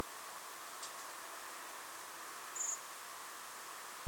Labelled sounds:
Common Blackbird (Turdus merula)
- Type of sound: flight call
- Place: Maarn, Utrechtse Heuvelrug, Utrecht, Netherlands
- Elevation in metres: 10
- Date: 2017-12-18 23:30